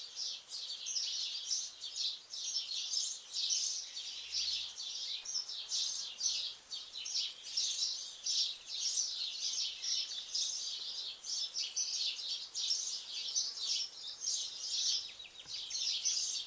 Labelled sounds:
House Sparrow (Passer domesticus)